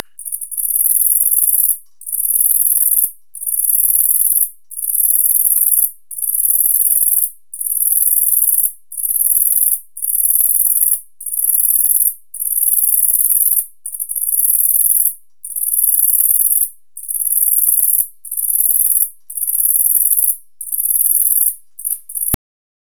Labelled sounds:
Tenerife Green Bush-cricket (Calliphona koenigi)
- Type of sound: ? calling song
- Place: Canary Islands, Tenerife, Aguamansa, Caldera (28°21'N, 16°29'W), 4 vi 2015, coll. M. Heller, location:, Spain
- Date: 2015-09-01